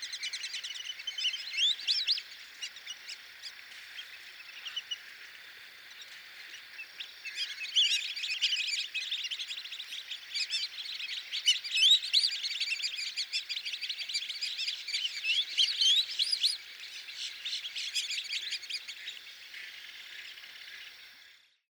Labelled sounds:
Black-bellied Whistling Duck (Dendrocygna autumnalis)